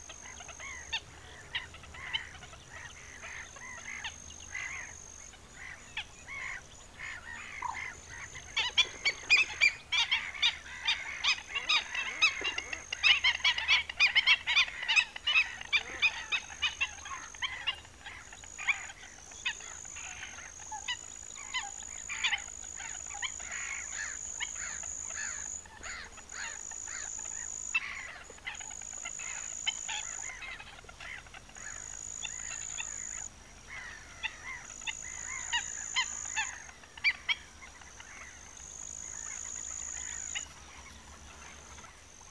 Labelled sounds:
Black-winged Stilt (Himantopus himantopus)